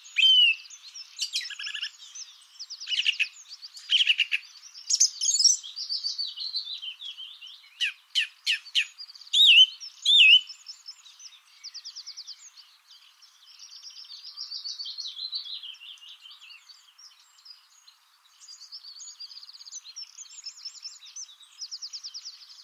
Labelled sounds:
Song Thrush (Turdus philomelos)
- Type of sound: song